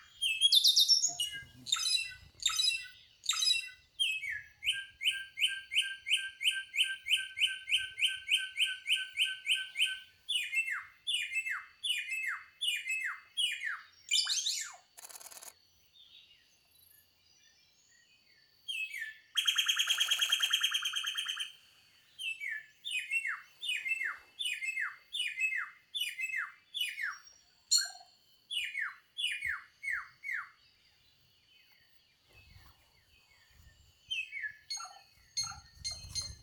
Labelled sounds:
Bare-throated Whistler (Pachycephala nudigula)
- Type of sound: song